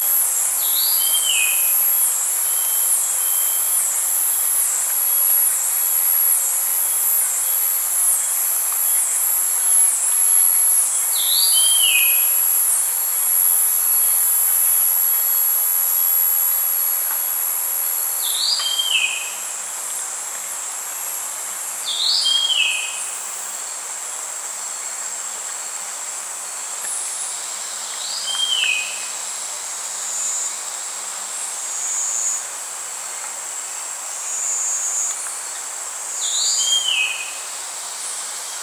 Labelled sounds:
White-breasted Wood Wren (Henicorhina leucosticta)
- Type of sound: call
- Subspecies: inornata
- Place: Playa de Oro, Esmeraldas Province, Ecuador
- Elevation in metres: 160
- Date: 2012-03-23 9:44
- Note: small bird from mid-canopy, very stereotypic call